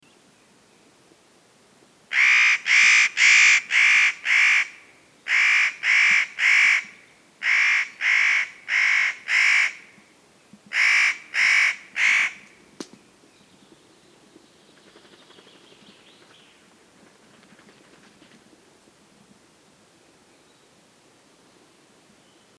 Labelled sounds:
Spotted Nutcracker (Nucifraga caryocatactes)
- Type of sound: call
- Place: Lipová-lázně, Jeseník District, Olomouc Region, Czech Republic
- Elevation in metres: 1020
- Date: 2015-05-31 05:38
- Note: no modifs, hab: young spruce forest, behav: bird calling from a tree and then flying-off